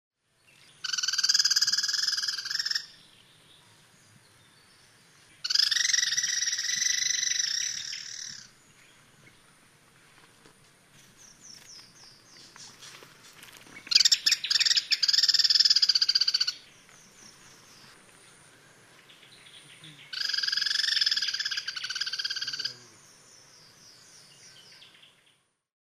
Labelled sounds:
Thamnornis (Thamnornis chloropetoides)
- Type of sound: call
- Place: Ifaty spiny forest, Toliara, Madagascar
- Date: 2012-10-16 17:00